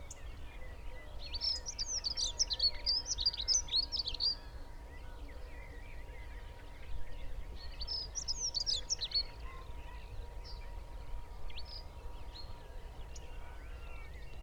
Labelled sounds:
Dunnock (Prunella modularis)
- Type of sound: song